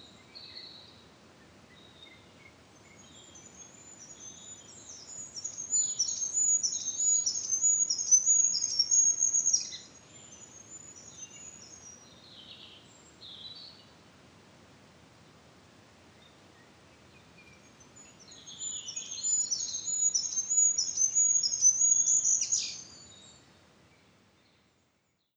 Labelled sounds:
Goldcrest (Regulus regulus)
- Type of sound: song